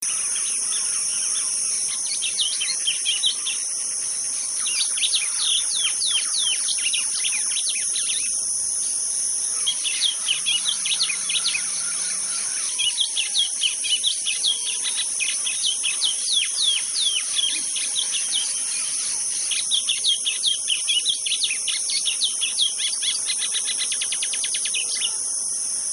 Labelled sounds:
Rusty-collared Seedeater (Sporophila collaris)
- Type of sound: song
- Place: Pouso Alegre Lodge, Poconé, Mato Grosso, Brazil
- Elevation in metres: 120
- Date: 2019-05-15 07:30